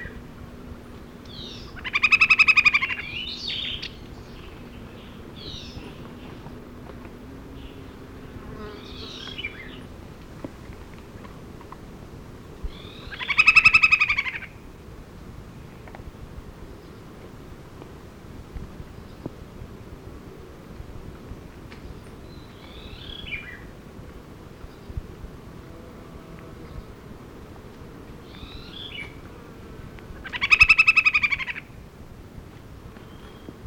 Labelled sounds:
Speckle-breasted Wren (Pheugopedius sclateri)
- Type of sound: call